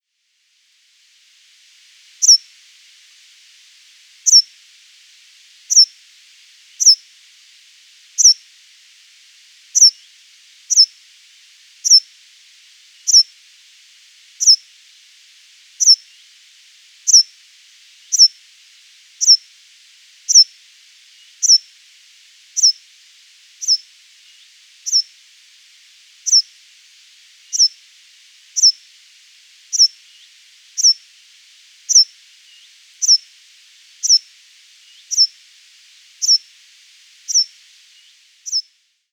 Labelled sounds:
Brambling (Fringilla montifringilla)
- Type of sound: alarm call
- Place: Oppdal, Sør-Trøndelag, Norway
- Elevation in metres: 1100
- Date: 2015-07-01 03:00